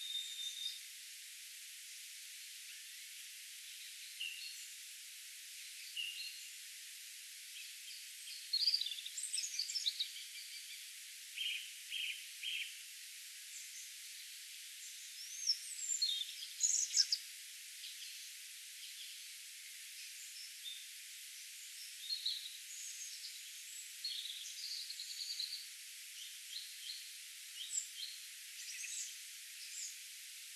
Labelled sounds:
European Robin (Erithacus rubecula)
- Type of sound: song